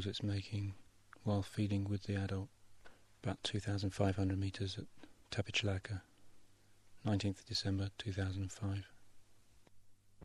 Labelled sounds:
White-browed Hemispingus (Kleinothraupis auricularis)